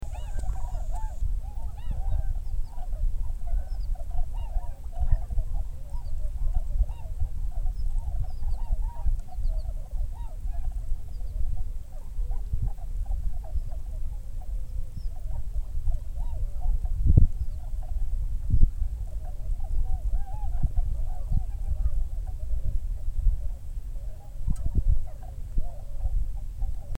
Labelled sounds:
Tundra Swan (Cygnus columbianus)
- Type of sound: call
- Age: adult
- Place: Raymond (near Harwood), Cass County, North Dakota, United States
- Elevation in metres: 280
- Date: 2019-04-06 13:00
- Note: Flock of tundra swans calling during spring migration